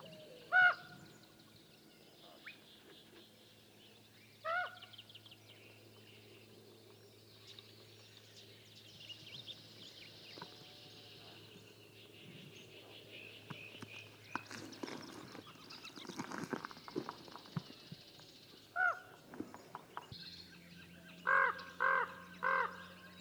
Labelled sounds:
Northern Raven (Corvus corax)
- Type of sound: call